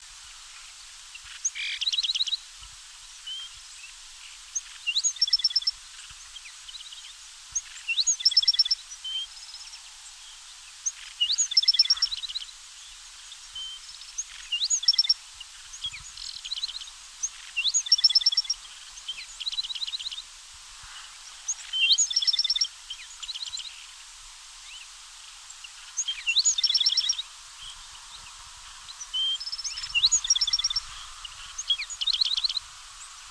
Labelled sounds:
Black-throated Sparrow (Amphispiza bilineata)